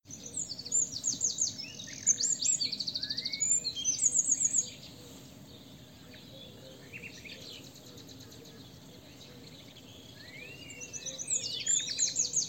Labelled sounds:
Eurasian Wren (Troglodytes troglodytes)
- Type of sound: song
- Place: Cuenca Alta del Manzanares (near Soto del Real), Madrid, Comunidad de Madrid, Spain
- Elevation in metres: 950
- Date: 2020-05-29 7:48
- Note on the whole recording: Grabado en Urbanización de mediana densidad con mucho arbolado